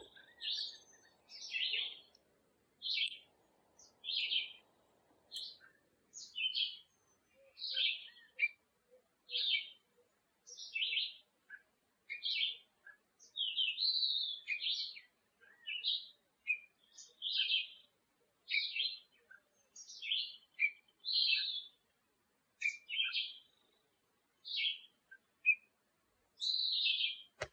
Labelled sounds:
Red-eyed Vireo (Vireo olivaceus)
- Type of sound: song
- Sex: male
- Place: Nixon, Washoe County, Nevada, United States
- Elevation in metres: 1200
- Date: 2021-06-20 07:30
- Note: Species out of range, song sounded "normal"